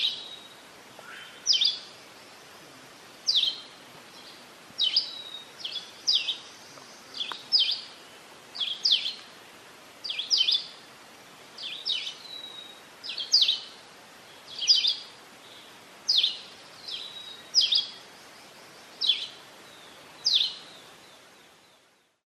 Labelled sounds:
Chivi Vireo (Vireo chivi)
- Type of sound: song